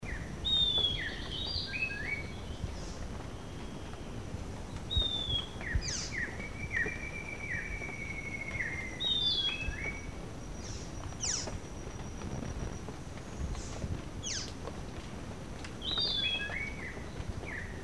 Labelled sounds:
Tawny-faced Gnatwren (Microbates cinereiventris)
- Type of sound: song
- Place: 2.7km E Alto Tambo, Esmeraldas, Ecuador
- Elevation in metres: 890
- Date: 1997-07-30 08:00
- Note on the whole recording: Natural vocalizations from an unseen bird with other species that seemed to be near an antswarm